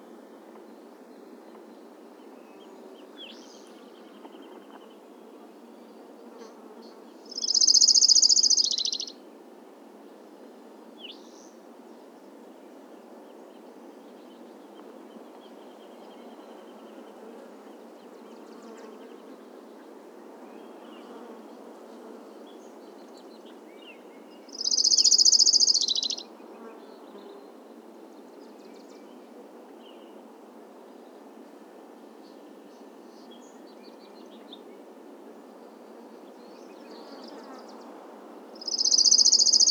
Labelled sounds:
Orange-crowned Warbler (Leiothlypis celata)
- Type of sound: song